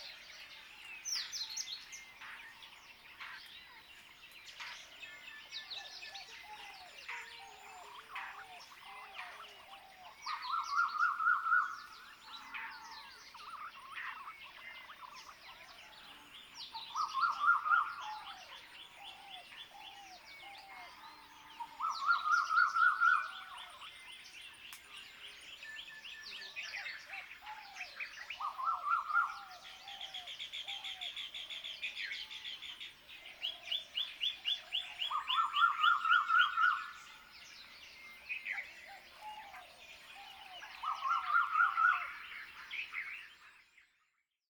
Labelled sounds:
Asian Koel (Eudynamys scolopaceus)
- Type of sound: song